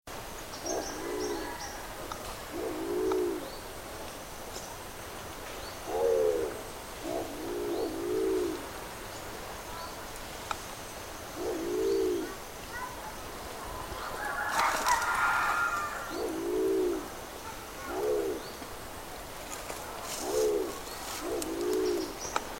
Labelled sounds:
Grey Imperial Pigeon (Ducula pickeringii)
- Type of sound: song
- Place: Palawan; Honda Bay, Pandan Island, Philippines
- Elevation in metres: 5
- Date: 2010-04-23
- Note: Previously published on AVoCet as AV10566. Certainty: 100%. ID determined by: not specifically indicated; recordist normally sees birds recorded and indicates if any question; matches XC cuts. GPS: xeno-canto